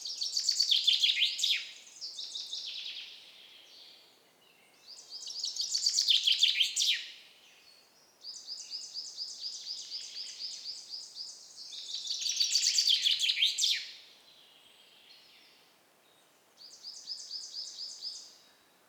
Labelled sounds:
Common Chaffinch (Fringilla coelebs)
- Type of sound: song